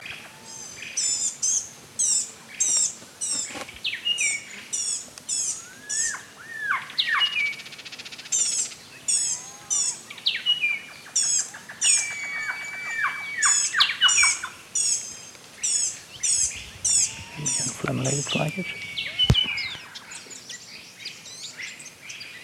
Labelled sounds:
Blue-grey Gnatcatcher (Polioptila caerulea)
- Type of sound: call
- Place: Playa de Oro Road, Colima 0 -, Mexico
- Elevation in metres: 160
- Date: 2002-03-28 09:30